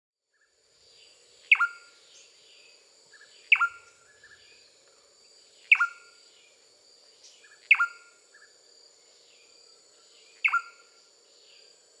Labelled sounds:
Greater Racket-tailed Drongo (Dicrurus paradiseus)
- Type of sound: song
- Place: Swamp loop. Taman Negara, Pahang, Malaysia
- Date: 2014-06-04 17:00